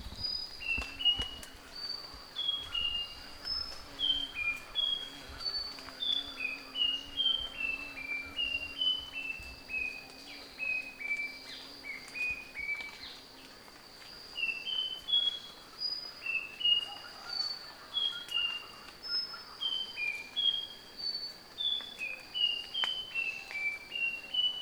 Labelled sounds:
Northern Nightingale-Wren (Microcerculus philomela)
- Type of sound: song